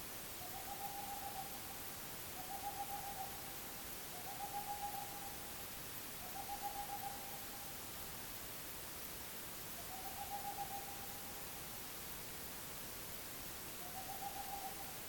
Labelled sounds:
Boreal Owl (Aegolius funereus)